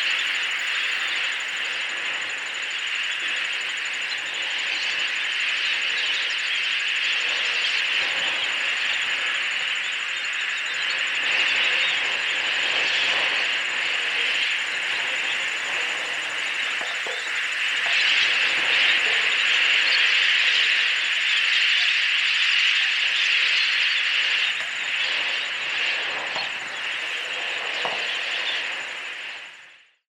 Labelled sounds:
Dunlin (Calidris alpina)
- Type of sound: call